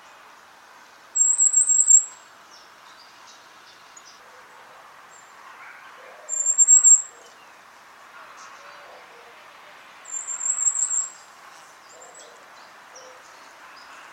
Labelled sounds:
Common Firecrest (Regulus ignicapilla)